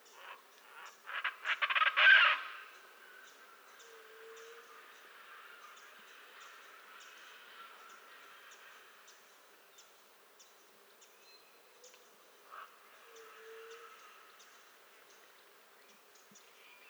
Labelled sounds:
Rufous-bellied Chachalaca (Ortalis wagleri)
- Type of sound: call